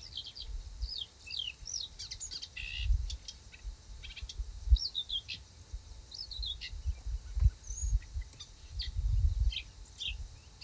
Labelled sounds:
Marsh Warbler (Acrocephalus palustris)
- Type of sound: song